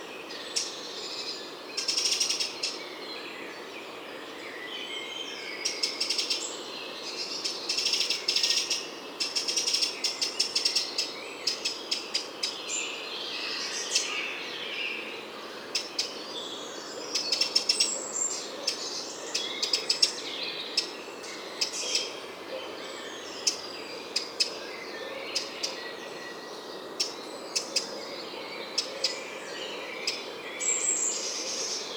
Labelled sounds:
Eurasian Wren (Troglodytes troglodytes)
- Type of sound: alarm call